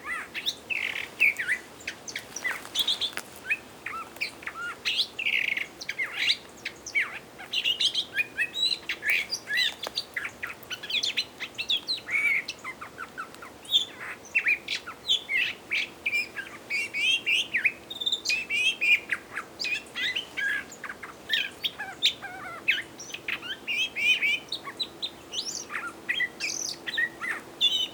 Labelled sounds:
Long-billed Thrasher (Toxostoma longirostre)
- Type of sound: song